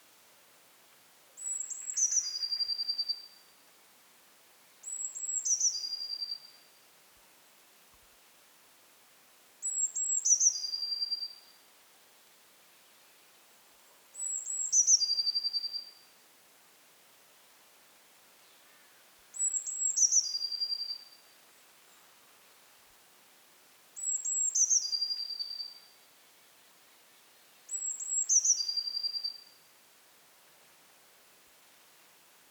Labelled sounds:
Eurasian Blue Tit (Cyanistes caeruleus)
- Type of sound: song